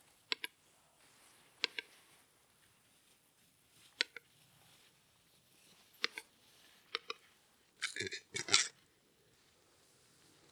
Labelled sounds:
Western Capercaillie (Tetrao urogallus)
- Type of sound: song
- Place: Bellefontaine, Jura, Bourgogne-Franche-Comté, France
- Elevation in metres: 1200
- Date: 2020-12-27 10:00